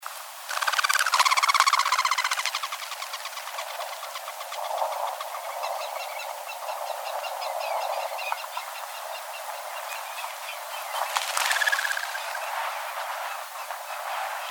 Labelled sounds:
Golden-spotted Ground Dove (Metriopelia aymara)
- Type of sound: wing whirs
- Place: Laguna de los Pozuelos, Jujuy, Argentina
- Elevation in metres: 3680
- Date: 2006-12-06 08:47
- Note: Wing noises from two birds flushing. Lots of wind noise filtered out